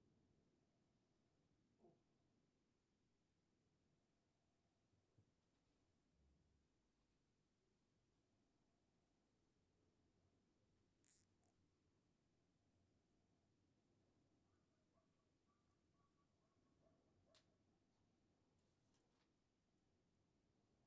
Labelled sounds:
Tosevsk's Plump Bush-cricket (Isophya tosevski)
- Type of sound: calling song